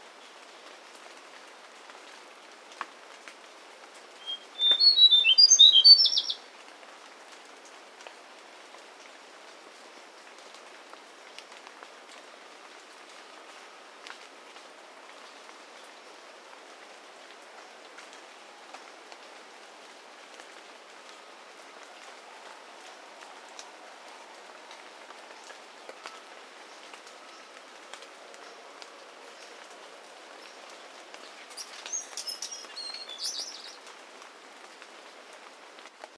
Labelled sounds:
Lesser Shortwing (Brachypteryx leucophris)
- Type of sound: song